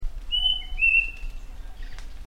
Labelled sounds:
Rusty-breasted Cuckoo (Cacomantis sepulcralis)
- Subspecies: virescens
- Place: Mount Lompobattang, Sulawesi, Indonesia
- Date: 2009-06-18